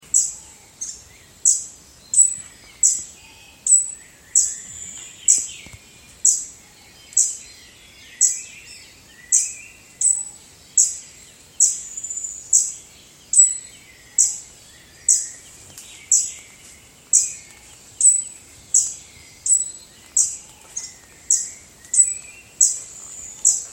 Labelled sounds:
Violet Sabrewing (Campylopterus hemileucurus)
- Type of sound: song
- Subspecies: hemileucurus
- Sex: male
- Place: Catemaco, Veracruz, Mexico
- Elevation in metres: 420
- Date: 2017-04-14 11:47
- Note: Same individual as XC412068